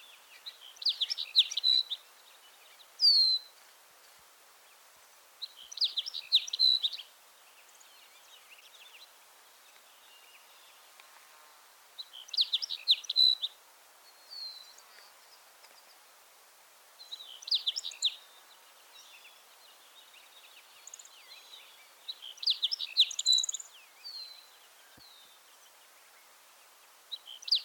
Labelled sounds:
Bell's Sparrow (Artemisiospiza belli)
- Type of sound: song